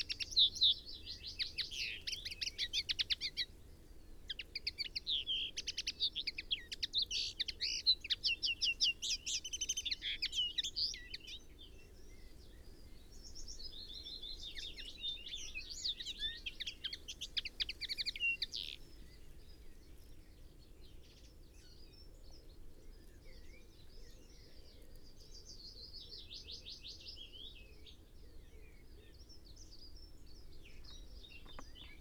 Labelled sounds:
Common Linnet (Linaria cannabina)
- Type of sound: song